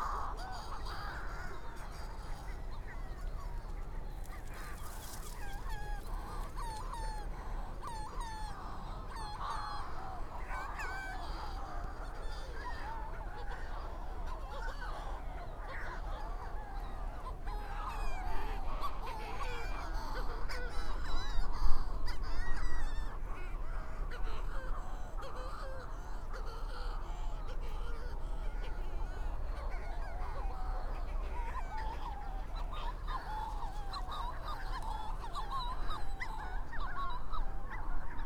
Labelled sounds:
Manx Shearwater (Puffinus puffinus)
- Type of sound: call